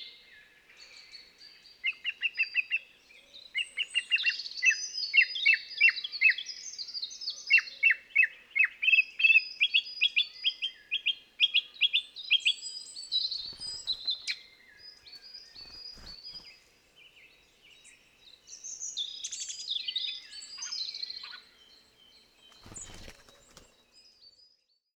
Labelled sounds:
Song Thrush (Turdus philomelos)